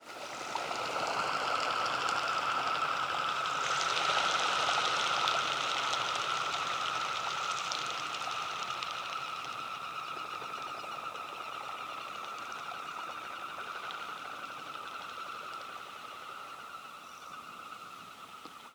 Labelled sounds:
Common Goldeneye (Bucephala clangula)
- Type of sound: flight call
- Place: Sönnerstgrundet, Umeå, Västerbottens län, Sweden
- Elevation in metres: 0
- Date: 2017-09-27 07:00